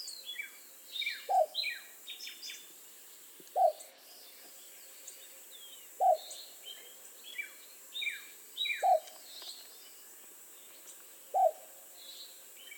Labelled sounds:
Russet-crowned Motmot (Momotus mexicanus)
- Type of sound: call